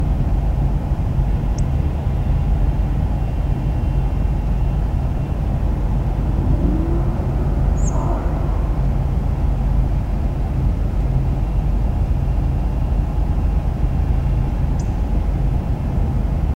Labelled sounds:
Hawfinch (Coccothraustes coccothraustes)
- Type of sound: nocturnal flight call
- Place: Bremerhaven, Bremen, Germany
- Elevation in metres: 10
- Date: 2024-05-04 02:00